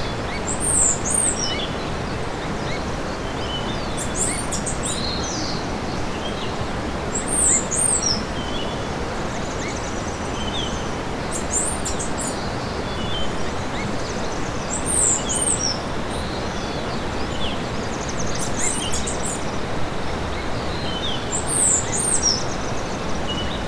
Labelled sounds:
White-browed Brushfinch (Arremon torquatus)
- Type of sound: song